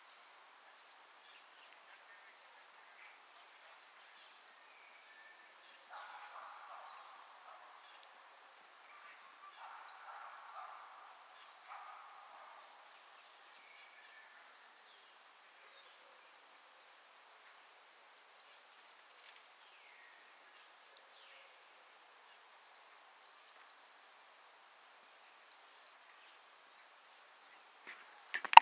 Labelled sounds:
Common Firecrest (Regulus ignicapilla)
- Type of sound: call
- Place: Parque de los Jesuítas, Salamanca, Castilla y León, Spain
- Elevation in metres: 800
- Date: 2023-01-22 12:00